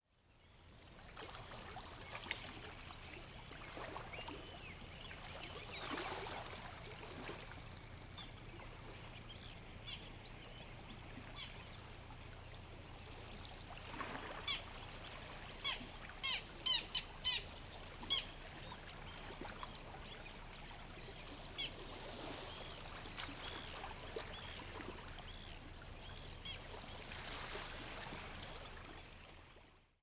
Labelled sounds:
Little Gull (Hydrocoloeus minutus)
- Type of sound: call, flight call
- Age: adult
- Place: Robertsfors Ö, Robertsfors Municipality, Västerbottens län, Sweden
- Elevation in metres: 0
- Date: 2022-07-14 21:00